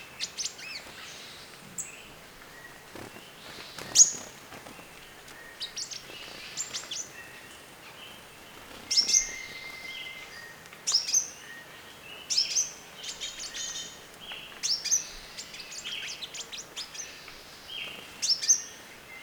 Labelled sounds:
Crimson Sunbird (Aethopyga siparaja)